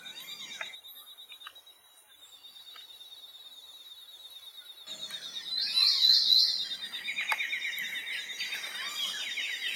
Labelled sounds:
Black Dwarf Hornbill (Horizocerus hartlaubi)
- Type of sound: call
- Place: Djibloho, Anisok, Wele-Nzas, Equatorial Guinea
- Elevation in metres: 650
- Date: 2018-01-17 10:00
- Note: Vocal removal (appr. 1.5-4.5 sec), noise removal, both in Audacity